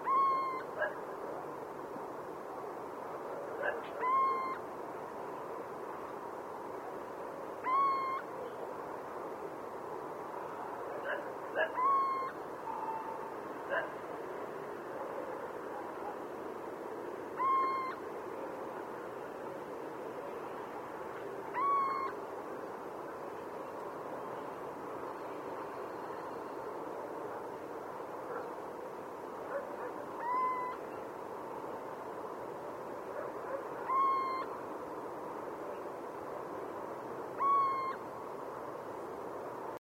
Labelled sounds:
Little Owl (Athene noctua)
- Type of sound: song